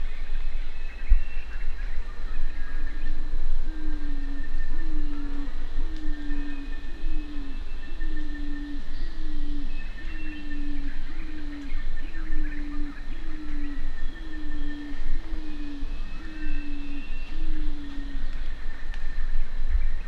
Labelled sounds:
Afep Pigeon (Columba unicincta)
- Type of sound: song
- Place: Ngogo Research Camp, Kibale National Park, Kabarole, Western Region, Uganda
- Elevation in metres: 1400
- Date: 2013-03-05 06:30